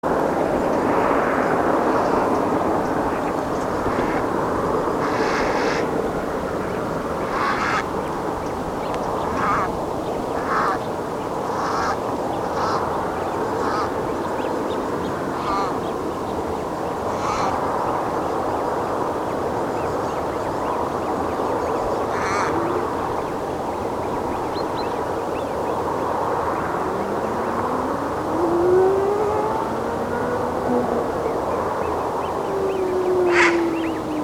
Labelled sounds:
Grey Heron (Ardea cinerea)
- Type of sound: call
- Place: Kozlovskiy rayon, Chuvashia, Russian Federation
- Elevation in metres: 50
- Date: 2015-07-19 04:00